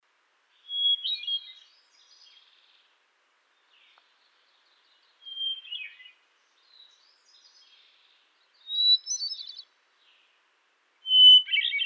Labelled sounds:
Hermit Thrush (Catharus guttatus)
- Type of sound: song
- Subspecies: auduboni
- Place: Cave Creek Canyon, Middle Fork, Chiricahua Mountains, Cochise County, Arizona, United States
- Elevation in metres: 1600
- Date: 2015-05-18 06:44
- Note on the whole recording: singing from 1-2m up on limbs of partly burned oaks; possibly same bird as recorded earlier, or a neighbor